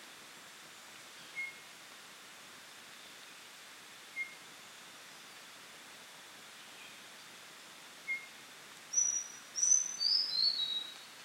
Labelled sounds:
Sulawesi Fantail (Rhipidura teysmanni)